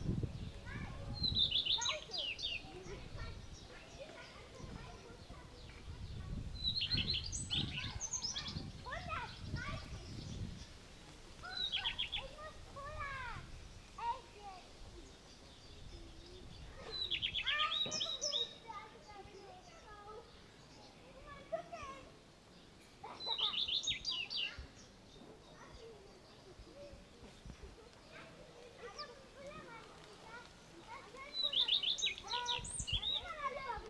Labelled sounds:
Common Redstart (Phoenicurus phoenicurus)
- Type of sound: song